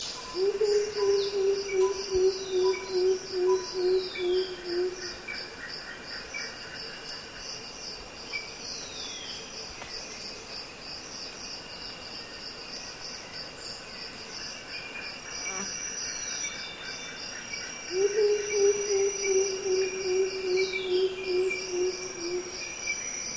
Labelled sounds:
Black-throated Coucal (Centropus leucogaster)
- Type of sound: song
- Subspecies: leucogaster
- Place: Parc National d'Azagny, Ivory Coast
- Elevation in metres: 10
- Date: 2015-12-12 08:30
- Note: Interval between two songs shortened